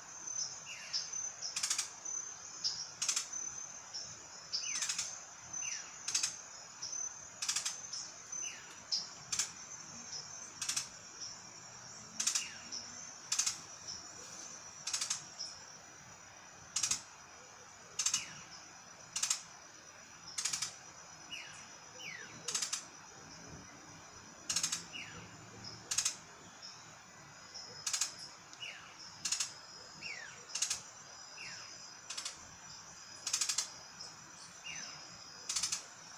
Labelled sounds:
Rufous-and-white Wren (Thryophilus rufalbus)
- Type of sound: call